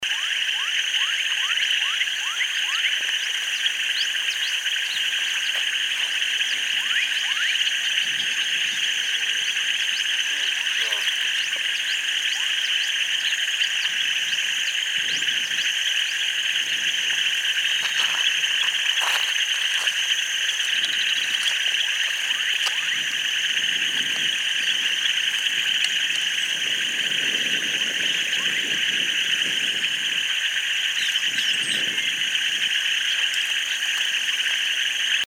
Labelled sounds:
Long-tailed Reed Finch (Donacospiza albifrons)
- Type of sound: song
- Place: Wet pasture north of Trinidad, Beni dept., Bolivia
- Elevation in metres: 150
- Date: 2013-09-05 09:00
- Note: Response to playback (of XC110423 and nearly the same spot) from one of two males in short-vegetation open marsh along road. A Heliconia-like plant and Papyrus-like rush were scattered among grass and small shrubs. Distant and windy